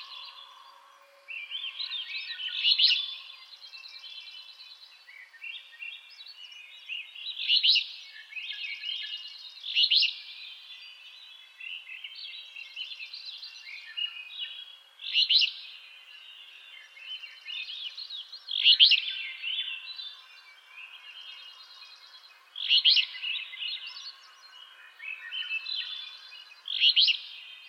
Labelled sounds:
Alder Flycatcher (Empidonax alnorum)
- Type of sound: dawn song